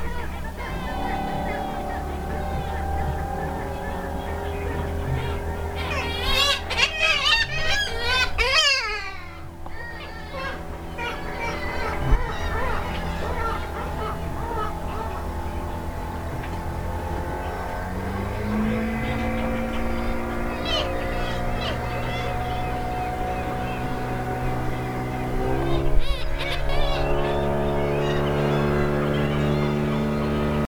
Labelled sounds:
Black-legged Kittiwake (Rissa tridactyla)
- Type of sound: call